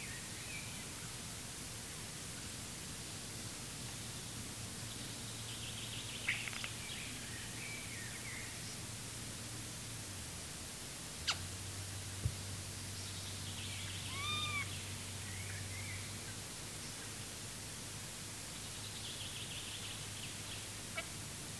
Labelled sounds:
Common Starling (Sturnus vulgaris)
- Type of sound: song